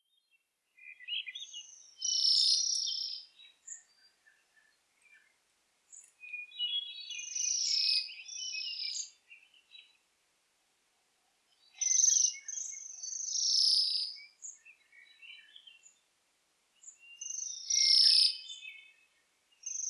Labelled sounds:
Bohemian Waxwing (Bombycilla garrulus)
- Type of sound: song
- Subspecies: pallidiceps
- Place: Yukon, Unorganized (near Beaver Creek), Yukon, Yukon Territory, Canada
- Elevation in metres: 700
- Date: 2017-06-07 22:15